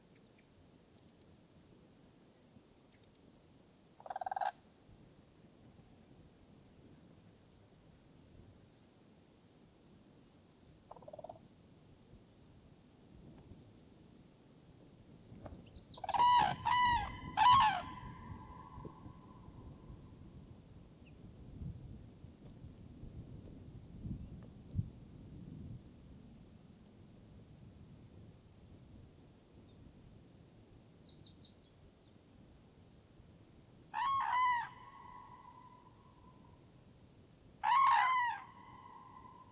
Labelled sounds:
Common Crane (Grus grus)
- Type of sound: flight call